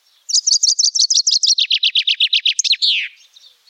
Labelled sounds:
Common Chaffinch (Fringilla coelebs)
- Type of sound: song
- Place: Augan, Morbihan, Bretagne, France
- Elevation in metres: 90
- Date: 2020-03-29 08:00